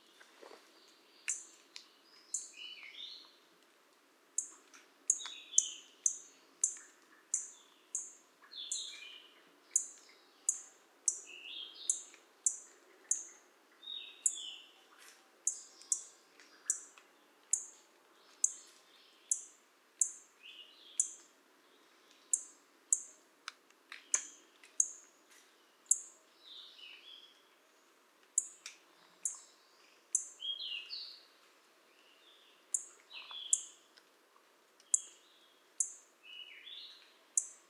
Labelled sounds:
Yellow-throated Bunting (Emberiza elegans)
- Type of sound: call